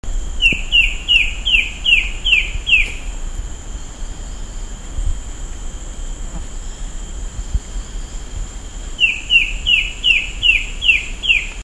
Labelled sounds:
Black-headed Antbird (Percnostola rufifrons)
- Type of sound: song
- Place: Suriname